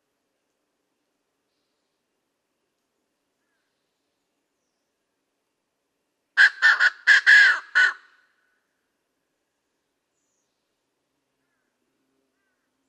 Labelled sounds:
Koklass Pheasant (Pucrasia macrolopha)
- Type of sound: call